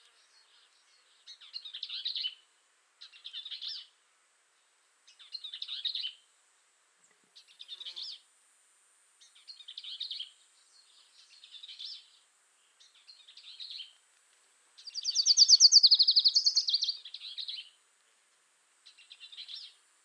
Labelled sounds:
Lucy's Warbler (Leiothlypis luciae)
- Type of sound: song